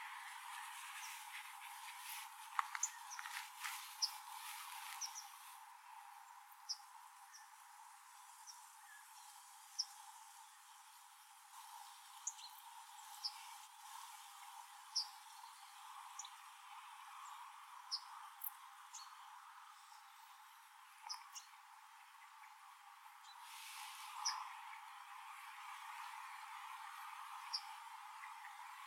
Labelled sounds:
Yellowhammer (Emberiza citrinella)
- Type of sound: call
- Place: Bobingen / Schwettinger -in Bayern, Germany
- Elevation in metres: 516
- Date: 2021-09-19